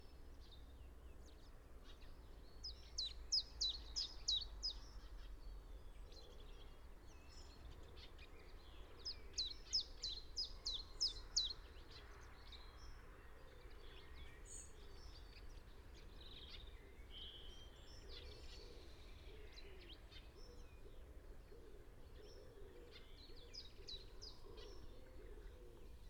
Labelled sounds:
Common Chiffchaff (Phylloscopus collybita)
- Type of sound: call
- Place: Ryedale District (near West Lutton), North Yorkshire, England, United Kingdom
- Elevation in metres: 100
- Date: 2017-04-01 07:58